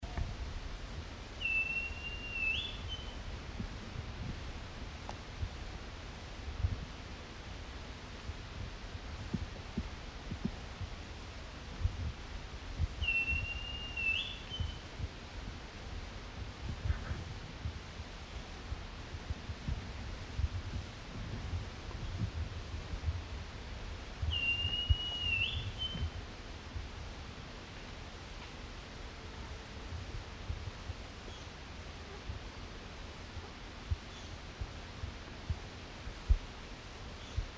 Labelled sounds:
Northern Schiffornis (Schiffornis veraepacis)
- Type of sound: song
- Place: Rio Bravo Research Area, Orange Walk Dist., Belize
- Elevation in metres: 100
- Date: 1994-02-16